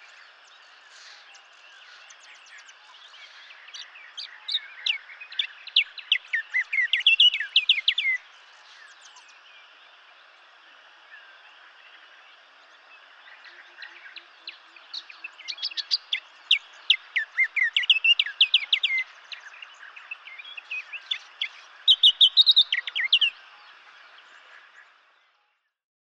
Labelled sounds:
Moustached Grass Warbler (Melocichla mentalis)
- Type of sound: song